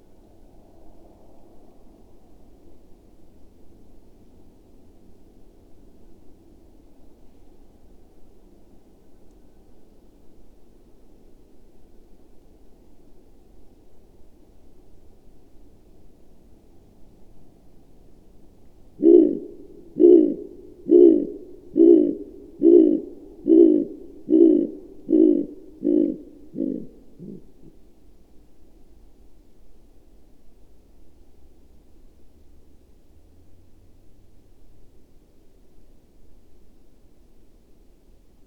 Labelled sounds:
Great Grey Owl (Strix nebulosa)
- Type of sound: song